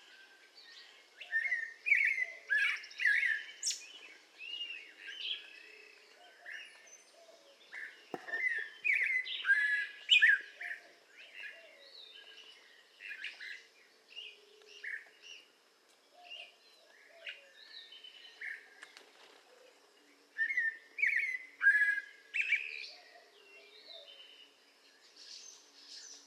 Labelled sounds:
Rufous-backed Thrush (Turdus rufopalliatus)
- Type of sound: song